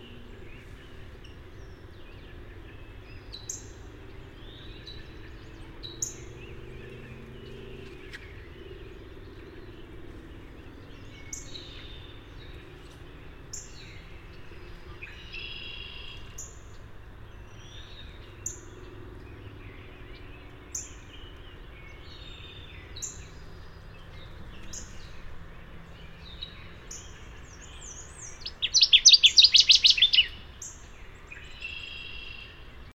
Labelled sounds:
Northern Waterthrush (Parkesia noveboracensis)
- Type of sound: song